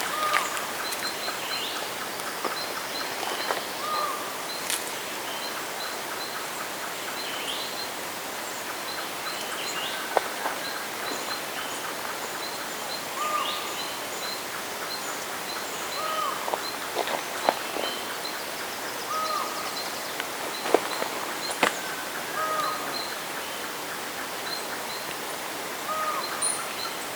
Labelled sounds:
Collared Forest Falcon (Micrastur semitorquatus)
- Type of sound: call
- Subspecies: semitorquatus
- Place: Cabañas San Isidro, Cosanga, Napo, Ecuador
- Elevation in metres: 2100
- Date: 2012-04-04 13:54